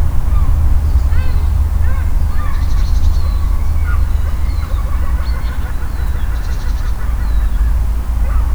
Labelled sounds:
Caspian Gull (Larus cachinnans)
- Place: Dziki Park Angielski na Gocławiu (near Warszawa), Warszawa, Mazowieckie, Poland
- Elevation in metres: 80
- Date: 2024-03-13 06:00
- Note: morning recording, town park